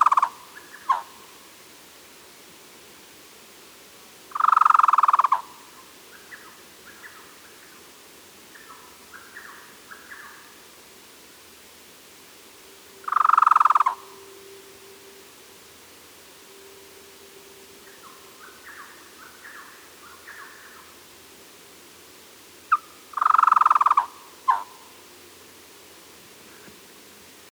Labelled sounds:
Yellow-throated Honeyeater (Nesoptilotis flavicollis)
- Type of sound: song